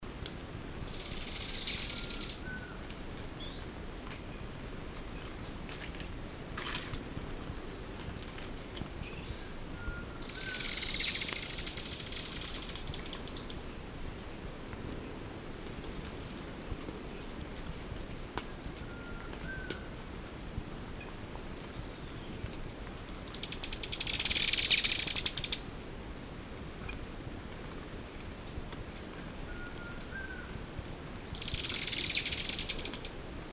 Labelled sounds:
Superciliaried Hemispingus (Thlypopsis superciliaris)
- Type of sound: duet
- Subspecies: nigrifrons
- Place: Imbabura: 10 km NW Cuellaje, Cord. de Toisan, Ecuador
- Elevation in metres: 3200
- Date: 1991-09-16